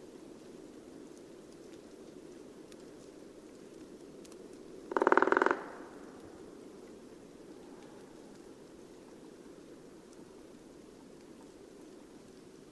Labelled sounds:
Great Spotted Woodpecker (Dendrocopos major)
- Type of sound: drumming